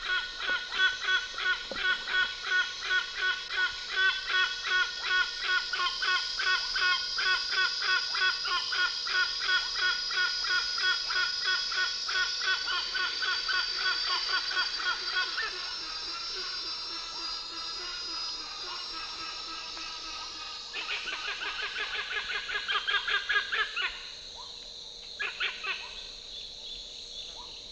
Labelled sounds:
Black-casqued Hornbill (Ceratogymna atrata)
- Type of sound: song
- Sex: male
- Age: adult
- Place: Mbendjele village, Congo (Brazzaville)
- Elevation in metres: 400
- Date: 1994-11-04 05:51
- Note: Response to PLBK of call made at 8h14 that day (MLNS). One individual calling, flew to another tree, continued calling. Of a Male